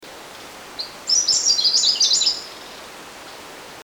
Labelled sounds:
Souimanga Sunbird (Cinnyris sovimanga)
- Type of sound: song
- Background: Nectarinia notata (first single note)
- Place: Ranomafana National Park, Madagascar
- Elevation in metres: 1200
- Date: 1993-10-23
- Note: Previously published on AVoCet as AV10342. Certainty: 100%. ID determined by: not specifically indicated; recordist normally sees birds recorded and indicates if any question; matches knowns. GPS: Google Earth